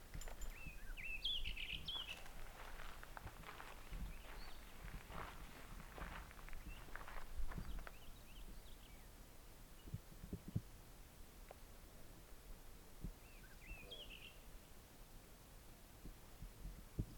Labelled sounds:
Hume's Wheatear (Oenanthe albonigra)
- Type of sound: song